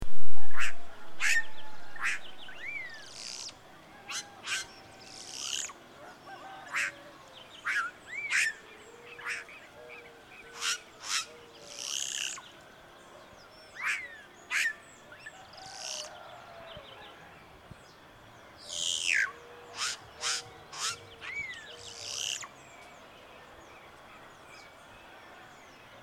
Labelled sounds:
Red-rumped Cacique (Cacicus haemorrhous)
- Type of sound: song
- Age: adult
- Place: Foz do Iguaçu, Foz do Iguaçu, Paraná, Brazil
- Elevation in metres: 180
- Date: 2020-09-20 06:42